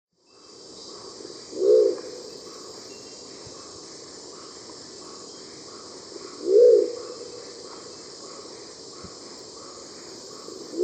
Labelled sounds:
Crested Owl (Lophostrix cristata)
- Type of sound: song
- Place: Mozeskreek area, W Suriname, Suriname
- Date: 2014-03-09 20:00